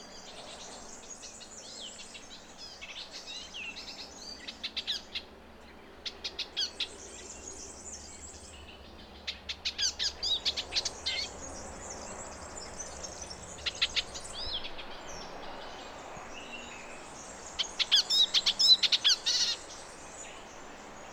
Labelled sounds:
Western Olivaceous Warbler (Iduna opaca)